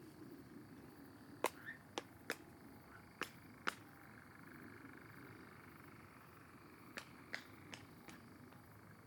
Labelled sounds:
European Nightjar (Caprimulgus europaeus)
- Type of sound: duet, song
- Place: Arrondissement de Saint-Jean-d'Angély (near Bords), Charente-Maritime, Nouvelle-Aquitaine, France
- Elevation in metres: 20
- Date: 2022-07-10 22:30